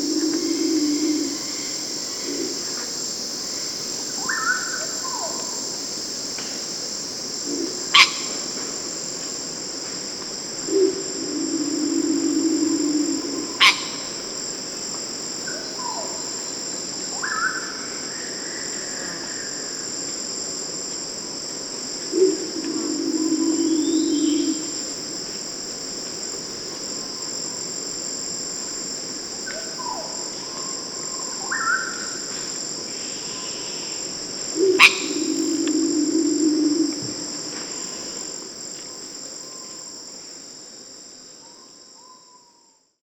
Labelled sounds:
Halmahera Paradise-crow (Lycocorax pyrrhopterus)
- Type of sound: call